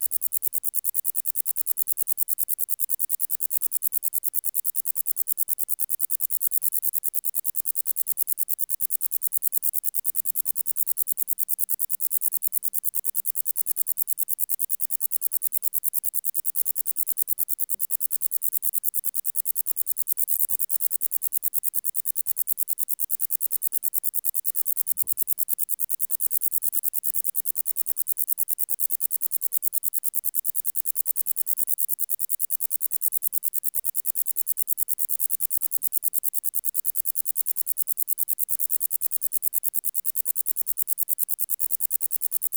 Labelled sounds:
Croatian Meadow Bush-cricket (Bicolorana kraussi)
- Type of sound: calling song